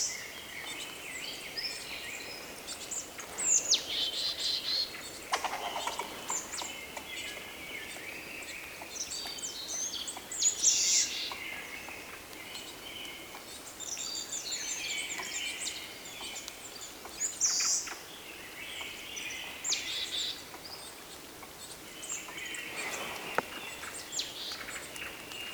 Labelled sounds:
Marsh Tit (Poecile palustris)
- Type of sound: call